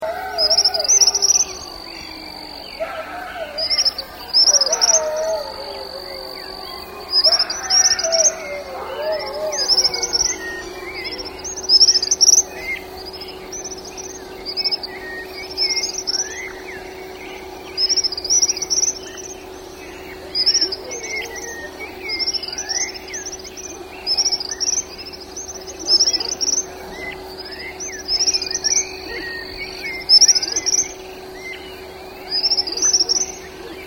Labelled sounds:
Tropical Kingbird (Tyrannus melancholicus)
- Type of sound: song
- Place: Samaipata, Santa Cruz, Bolivia
- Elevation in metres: 1630
- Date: 1992-12-29